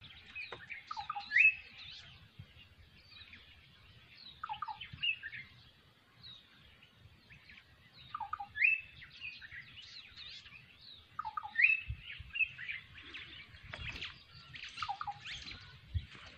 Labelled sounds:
Slate-colored Boubou (Laniarius funebris)
- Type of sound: song
- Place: Mandegee farm, oloitoktok, Kenya
- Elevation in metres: 1500
- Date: 2020-11-11 12:02